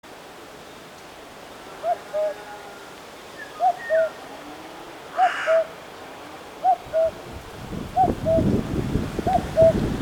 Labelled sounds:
Common Cuckoo (Cuculus canorus)
- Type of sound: song
- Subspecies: subtelephonus
- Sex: male
- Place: Zhualy District, Jambyl Province, Kazakhstan
- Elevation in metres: 2100
- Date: 2014-05-13 18:00